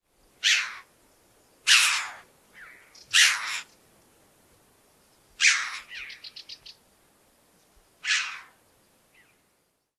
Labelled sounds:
Red-billed Chough (Pyrrhocorax pyrrhocorax)
- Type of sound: call
- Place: Sagres, Vila do Bispo Municipality, Faro District, Portugal
- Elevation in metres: 60
- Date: 2014-09-26 08:30
- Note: 2 birds flying by and calling